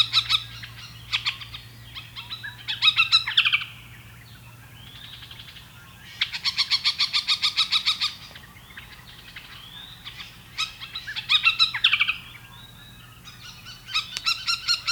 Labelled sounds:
Purple-gaped Honeyeater (Lichenostomus cratitius)